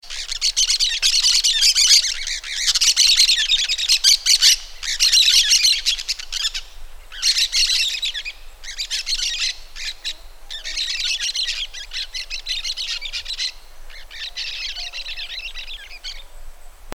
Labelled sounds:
Yellow-chevroned Parakeet (Brotogeris chiriri)
- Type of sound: canto de voo
- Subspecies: chiriri
- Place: Área 6 - Consultoria Terracal, Guadalupe-PI, Piauí, Brazil
- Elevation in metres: 155
- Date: 2015-03-19 16:40